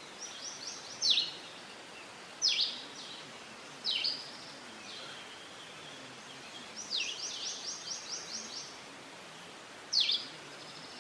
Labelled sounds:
Chivi Vireo (Vireo chivi)
- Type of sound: song